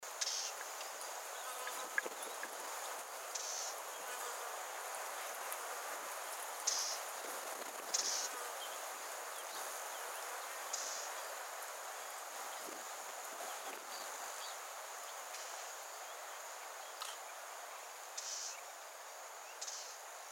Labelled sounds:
Arabian Warbler (Curruca leucomelaena)
- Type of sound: call
- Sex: female
- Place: Jazan, Saudi Arabia
- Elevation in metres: 170
- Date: 2014-01-22 16:00